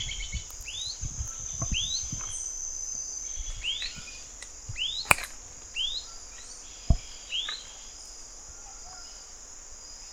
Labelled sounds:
Long-tailed Tyrant (Colonia colonus)
- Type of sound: song
- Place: Caracaraí, Roraima, Brazil
- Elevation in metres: 100
- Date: 2016-01-22 08:00